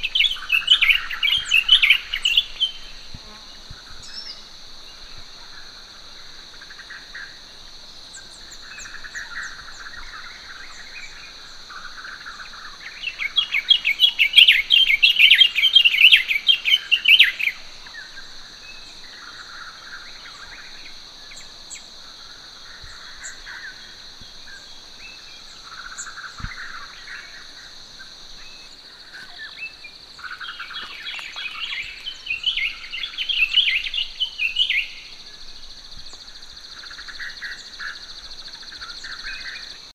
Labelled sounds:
Kretschmer's Longbill (Macrosphenus kretschmeri)
- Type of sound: song
- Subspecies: kretschmeri
- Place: Amani Mountain Reserve, Tanga, Tanzania
- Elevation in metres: 1100
- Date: 2017-10-16 10:22
- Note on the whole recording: Same bird as XC429884, XC429885